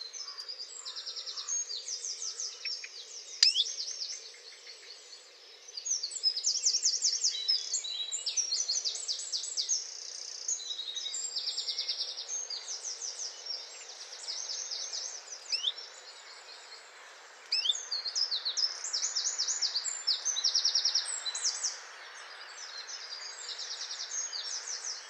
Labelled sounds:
Marsh Warbler (Acrocephalus palustris)